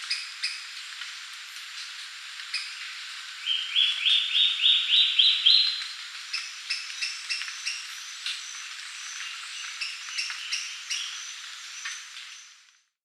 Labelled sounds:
Wing-banded Antbird (Myrmornis torquata)
- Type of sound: song